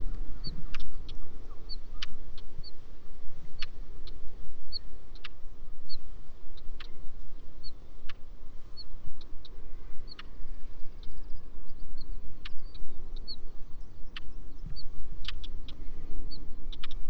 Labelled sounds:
Northern Wheatear (Oenanthe oenanthe)
- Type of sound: call
- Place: Tory Island, County Donegal, County Donegal, Ireland
- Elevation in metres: 10
- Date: 2023-06-17 07:30